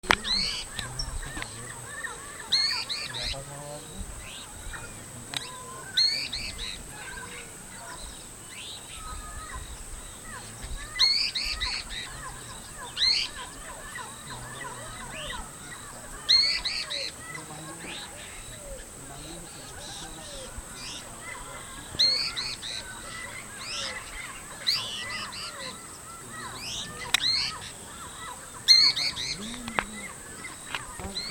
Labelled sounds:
Lesser Kiskadee (Philohydor lictor)
- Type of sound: call
- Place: Yondó, Antioquia (Ciénaga de Barbacoas), Colombia
- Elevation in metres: 90
- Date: 2012-12-15 17:30